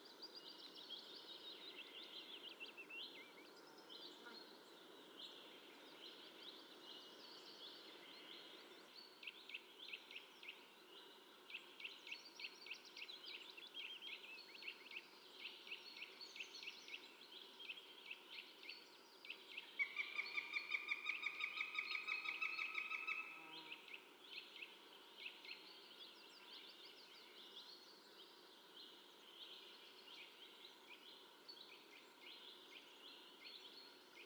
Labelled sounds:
Northern Goshawk (Accipiter gentilis)